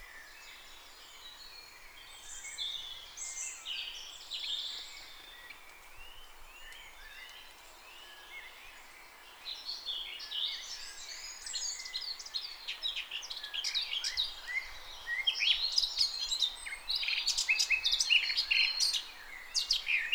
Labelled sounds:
Eurasian Blackcap (Sylvia atricapilla)
- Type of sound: song